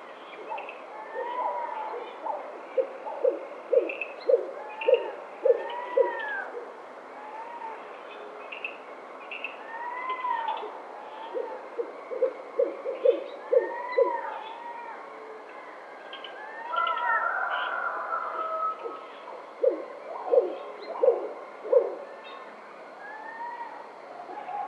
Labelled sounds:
Mottled Owl (Strix virgata)